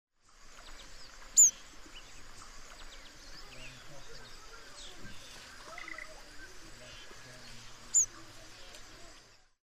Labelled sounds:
Black-crowned Waxbill (Estrilda nonnula)
- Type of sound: call
- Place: Nyarurambi, Rubanda, Uganda
- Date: 2022-06-30 10:00